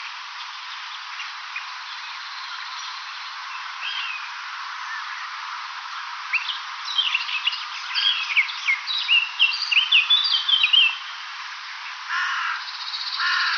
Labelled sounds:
Eurasian Blackcap (Sylvia atricapilla)
- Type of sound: song